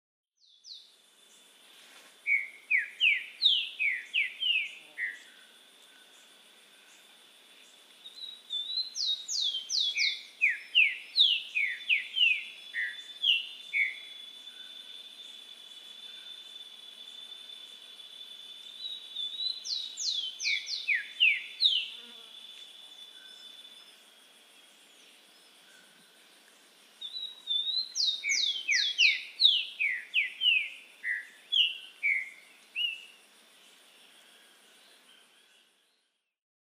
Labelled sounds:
Green-winged Saltator (Saltator similis)
- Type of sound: song
- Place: Intervales State Park. Residential area, Brazil
- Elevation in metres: 850
- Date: 2013-12-28 06:30